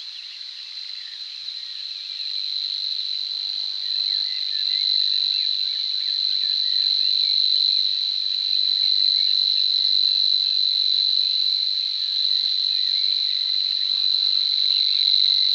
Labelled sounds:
Savi's Warbler (Locustella luscinioides)
- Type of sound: song